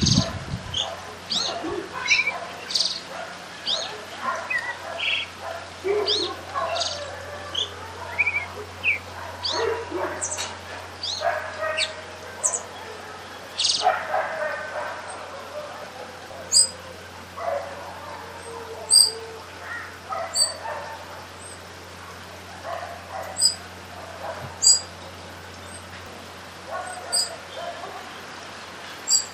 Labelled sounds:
Creamy-bellied Thrush (Turdus amaurochalinus)
- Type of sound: song